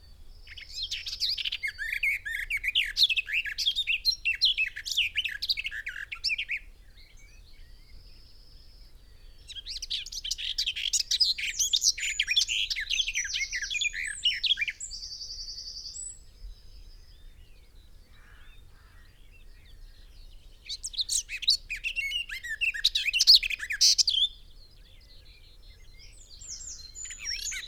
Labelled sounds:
Garden Warbler (Sylvia borin)
- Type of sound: song